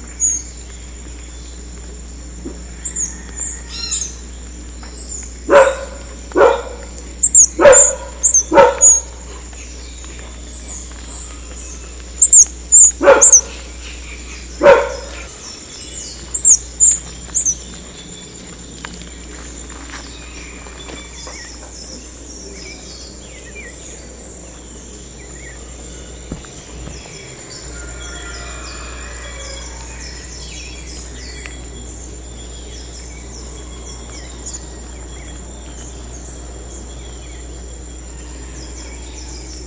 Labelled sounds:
Rufous-tailed Hummingbird (Amazilia tzacatl)
- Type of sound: song